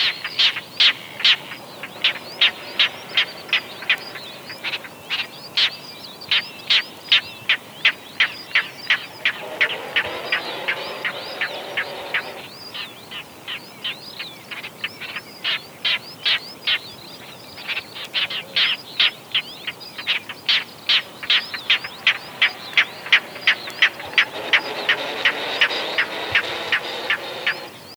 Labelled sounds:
Wood Snipe (Gallinago nemoricola)